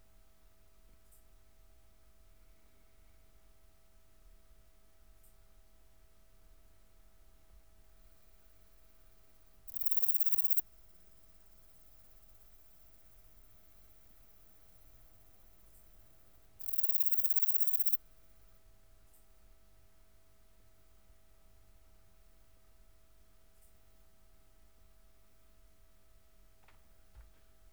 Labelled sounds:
Pyrenean Bush-cricket (Antaxius hispanicus)